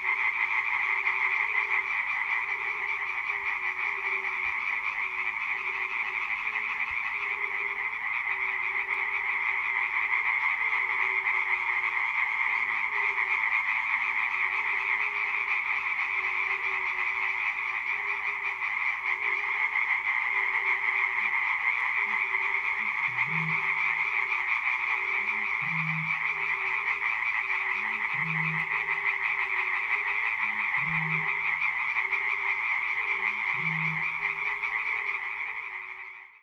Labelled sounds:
Eurasian Bittern (Botaurus stellaris)
- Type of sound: song